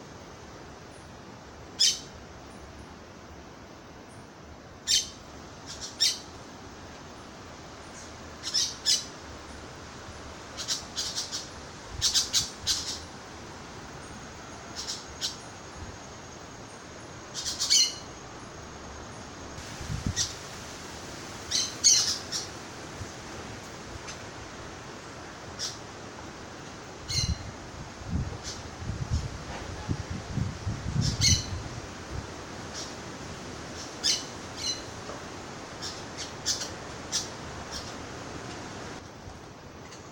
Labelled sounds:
Orange-chinned Parakeet (Brotogeris jugularis)